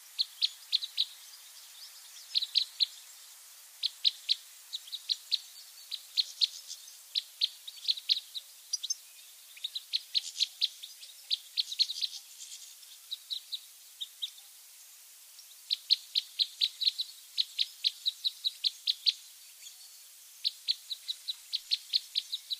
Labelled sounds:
Red Crossbill (Loxia curvirostra)